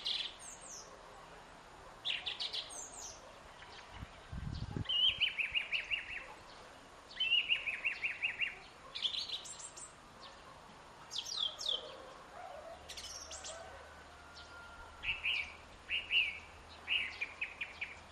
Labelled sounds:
Song Thrush (Turdus philomelos)
- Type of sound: song